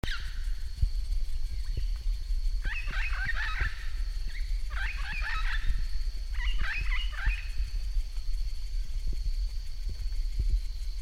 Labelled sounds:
Diademed Amazon (Amazona diadema)
- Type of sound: flight call
- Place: Manaus, Amazonas, Brazil
- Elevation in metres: 100
- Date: 2011-01-30 07:00